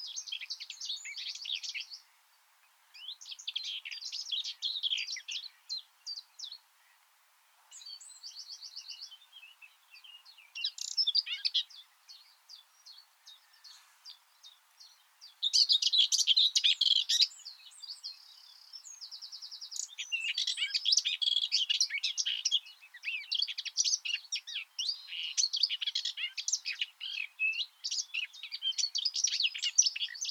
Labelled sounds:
Common Whitethroat (Curruca communis)
- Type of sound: song